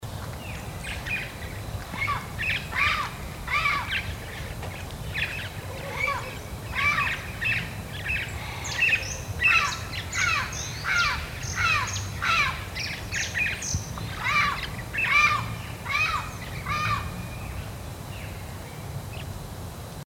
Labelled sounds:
Turquoise-fronted Amazon (Amazona aestiva)
- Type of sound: call, calls
- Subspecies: xanthopteryx
- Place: Salta: Vaqueros, 12 km N Salta, Argentina
- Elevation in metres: 1290
- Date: 2017-03-08 08:45